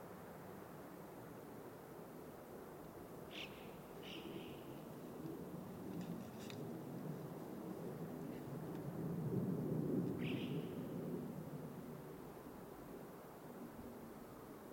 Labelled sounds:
Alpine Chough (Pyrrhocorax graculus)
- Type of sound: flight call